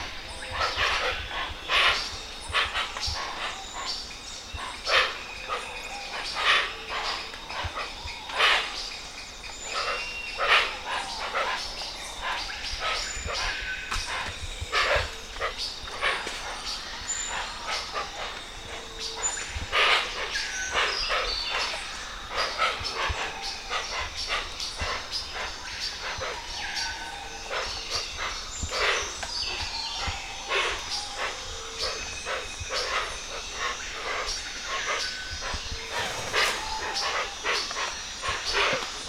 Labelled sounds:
Hoatzin (Opisthocomus hoazin)
- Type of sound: call
- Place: Caracaraí, Roraima, Brazil
- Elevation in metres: 100
- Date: 2016-01-20 07:30